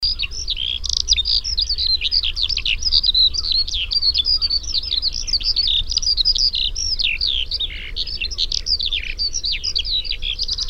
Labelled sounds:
Eurasian Skylark (Alauda arvensis)
- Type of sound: song
- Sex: male
- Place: Ryedale District (near West Lutton), North Yorkshire, England, United Kingdom
- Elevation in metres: 120
- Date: 2008-06-17 06:03
- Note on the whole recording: Skylark singing from a post ... parabolic ... not filtered